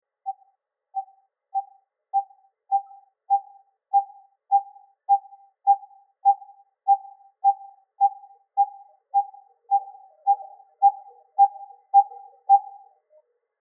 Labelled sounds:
Coppersmith Barbet (Psilopogon haemacephalus)
- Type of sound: call
- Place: Aldona, North Goa, Goa, India
- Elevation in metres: 0
- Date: 2012-05-26 17:39